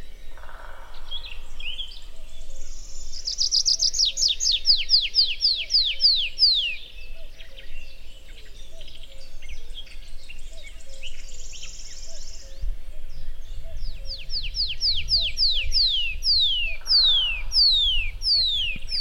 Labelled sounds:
Tree Pipit (Anthus trivialis)
- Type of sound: song